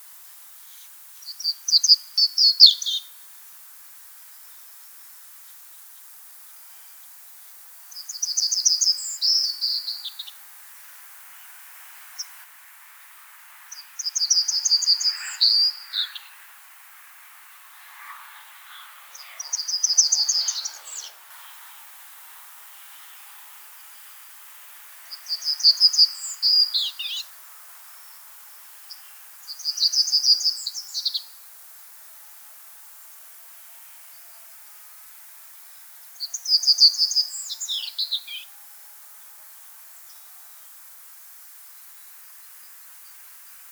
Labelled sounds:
Yellowhammer (Emberiza citrinella)